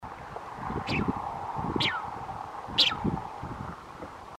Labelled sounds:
Falkland Steamer Duck (Tachyeres brachypterus)
- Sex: male
- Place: Stanley, East Falkland, United Kingdom
- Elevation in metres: 0
- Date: 2023-01-26 11:20
- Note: No filtering. Bird appeared to be an immature (not juvenile) male based on its bright orange bill but dull head. Bird was close to shore and I took video from which this recording was extracted